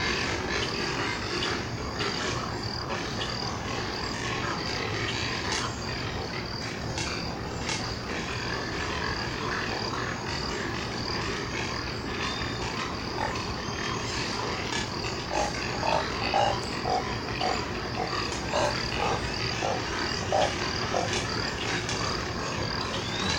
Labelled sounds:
Neotropic Cormorant (Nannopterum brasilianum)
- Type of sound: song